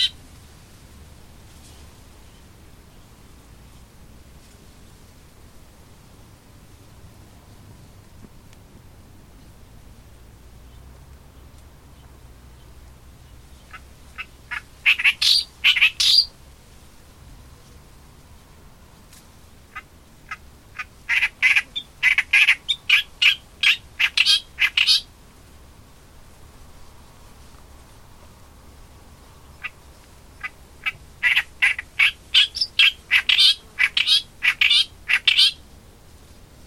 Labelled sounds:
Clamorous Reed Warbler (Acrocephalus stentoreus)
- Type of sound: song